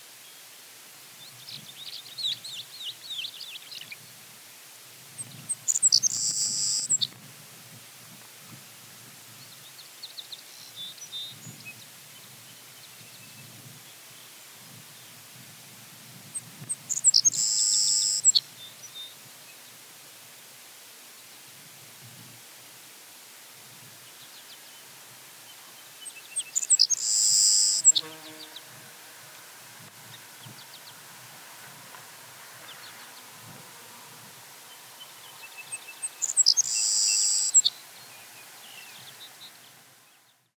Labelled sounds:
Savannah Sparrow (Passerculus sandwichensis)
- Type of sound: song